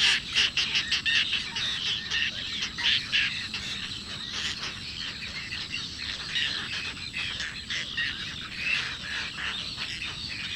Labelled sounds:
Whiskered Tern (Chlidonias hybrida)